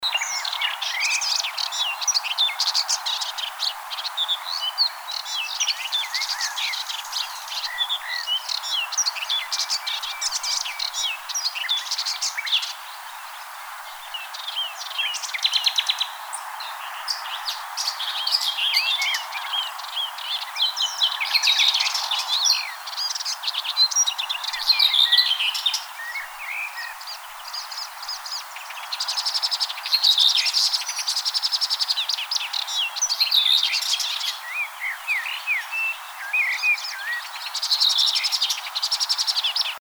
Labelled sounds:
Icterine Warbler (Hippolais icterina)
- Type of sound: song
- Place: Opština Tivat, Montenegro
- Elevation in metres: 10
- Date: 2017-05-23 07:00